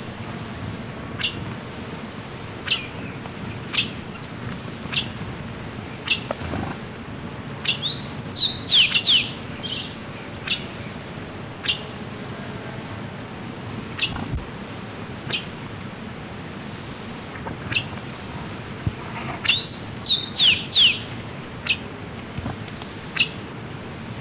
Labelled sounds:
Red Tanager (Piranga flava)
- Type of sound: call